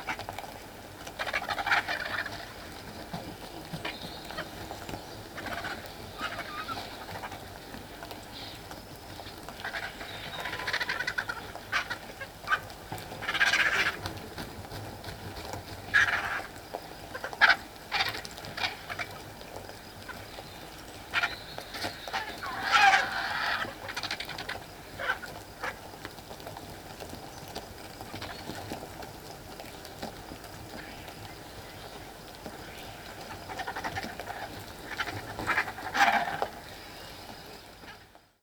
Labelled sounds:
Griffon Vulture (Gyps fulvus)
- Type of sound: call